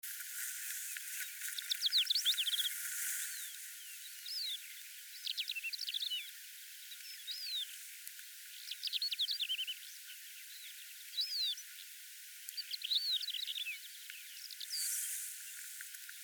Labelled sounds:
Greater Short-toed Lark (Calandrella brachydactyla)
- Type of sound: song
- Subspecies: longipennis
- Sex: male
- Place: Aral District, Kyzylorda Province, Kazakhstan
- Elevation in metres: 100
- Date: 2014-04-29 07:00